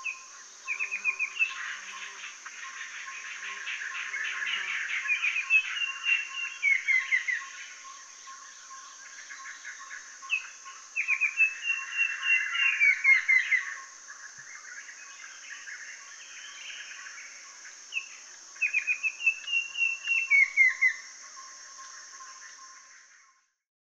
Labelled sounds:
Grey-winged Robin-Chat (Cossypha polioptera)
- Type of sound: song